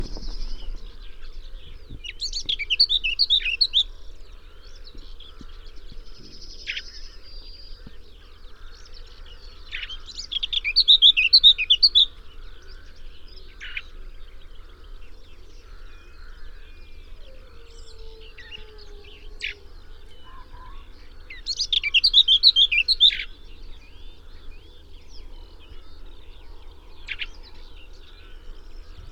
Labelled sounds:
Lesser Whitethroat (Curruca curruca)
- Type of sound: song
- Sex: male
- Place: Ryedale District (near Helperthorpe), North Yorkshire, England, United Kingdom
- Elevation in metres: 80
- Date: 2009-05-17 05:39
- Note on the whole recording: Lesser whitethroat song ... not filtered ... parabolic ... traffic noise